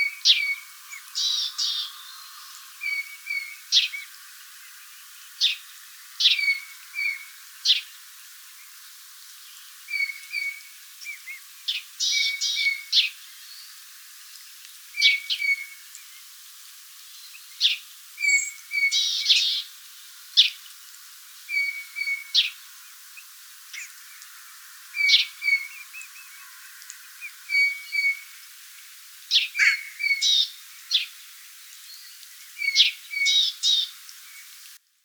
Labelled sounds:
Eurasian Bullfinch (Pyrrhula pyrrhula)
- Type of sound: call